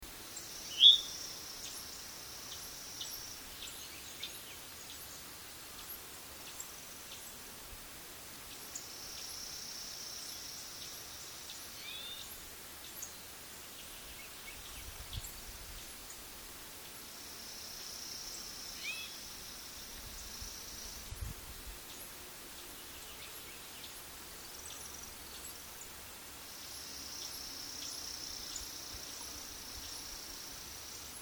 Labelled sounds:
Hutton's Vireo (Vireo huttoni)
- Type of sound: call
- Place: Newton Heights, Victoria, British Columbia, Canada
- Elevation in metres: 110
- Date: 2018-05-06 08:00